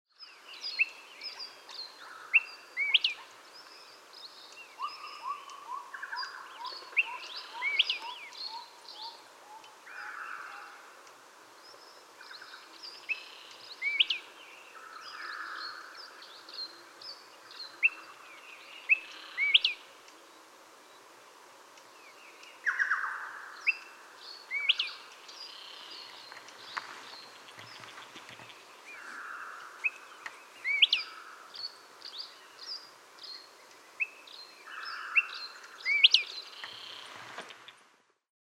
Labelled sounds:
Fire-eyed Diucon (Pyrope pyrope)
- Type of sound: song
- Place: PN Puyehue-Aguas Calientes, X Región, Chile
- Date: 2018-12-03 08:00
- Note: Song perched